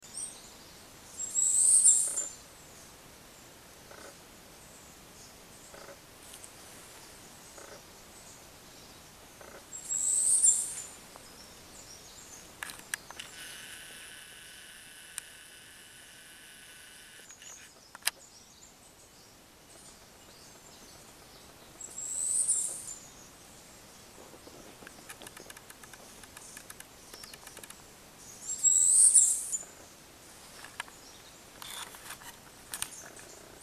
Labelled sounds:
Slaty Finch (Haplospiza rustica)
- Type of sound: song
- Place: Parque Regional Municipal (Astillero De San Marcos), San Marcos, Guatemala
- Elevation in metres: 2200
- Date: 2018-12-08 11:00